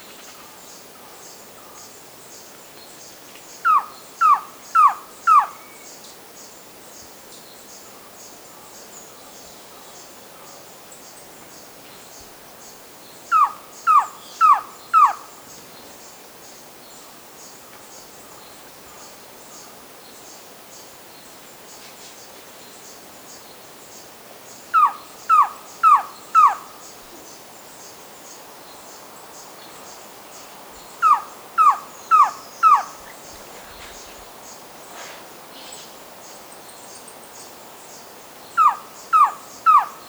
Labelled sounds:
Mountain Trogon (Trogon mexicanus)
- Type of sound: song